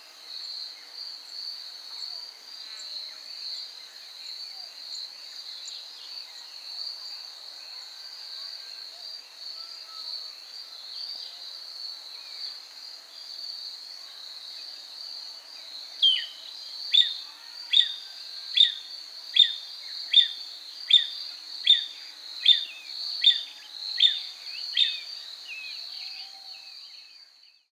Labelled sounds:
Lesser Honeyguide (Indicator minor)
- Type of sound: song